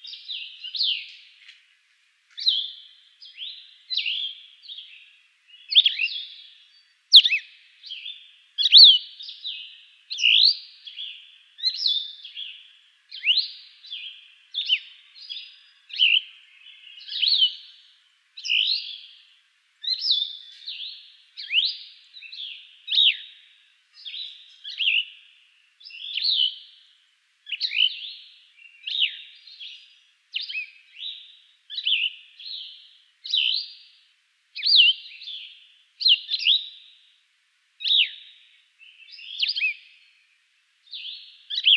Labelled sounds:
Cassin's Vireo (Vireo cassinii)
- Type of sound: song